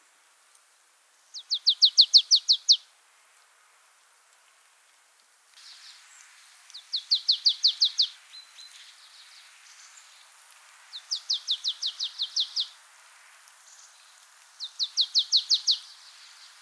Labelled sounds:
Marsh Tit (Poecile palustris)